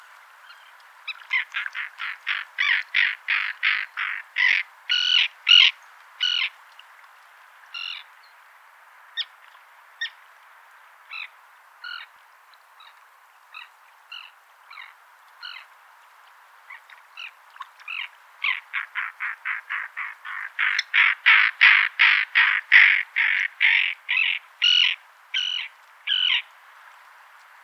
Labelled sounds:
Common Tern (Sterna hirundo)
- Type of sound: call, flight call, threat call
- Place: Orbetello, Provincia di Grosseto, Toscana, Italy
- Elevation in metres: 0
- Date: 2011-03-31 11:30